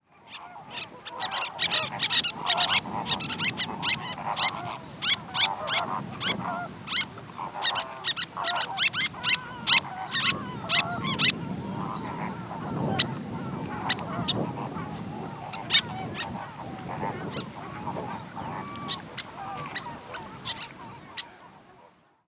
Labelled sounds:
Little Tern (Sternula albifrons)
- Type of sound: call
- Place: Saintes-Maries-de-la-Mer, Bouches-du-Rhône, Provence-Alpes-Côte d'Azur, France
- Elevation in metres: 0
- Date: 2020-06-03 10:00
- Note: MixPre 3 II / SennheiserME66-K6 ; High Pass Filter 500Hz 6db